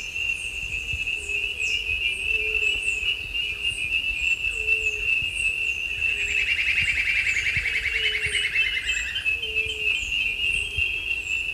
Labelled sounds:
Black-banded Woodcreeper (Dendrocolaptes picumnus)
- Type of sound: song